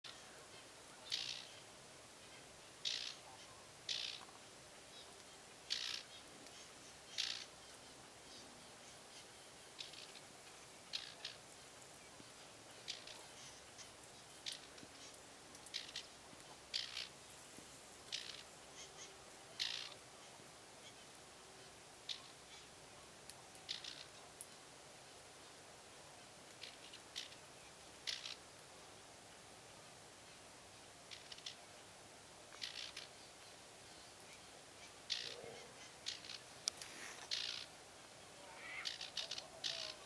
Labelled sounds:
Eurasian Reed Warbler (Acrocephalus scirpaceus)
- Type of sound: call
- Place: Häädemeeste Parish, Pärnu County, Estonia
- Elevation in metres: 0
- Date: 2014-08-18 07:00